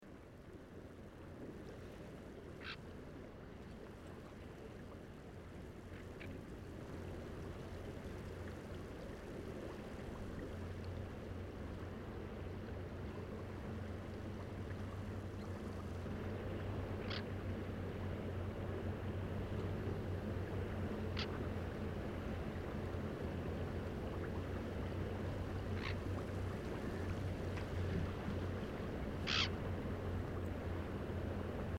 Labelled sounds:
White-winged Tern (Chlidonias leucopterus)
- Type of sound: call
- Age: adult
- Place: Gayal, Al Bad, Tabuk Province, Saudi Arabia
- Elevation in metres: 0
- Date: 2021-04-24 19:00